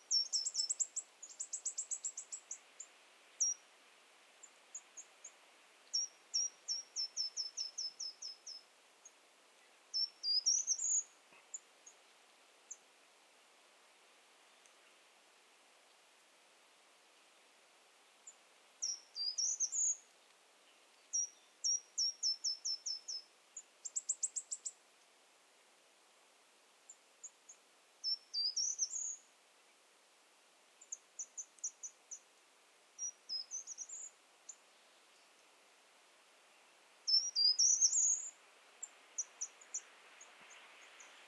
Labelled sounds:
Short-toed Treecreeper (Certhia brachydactyla)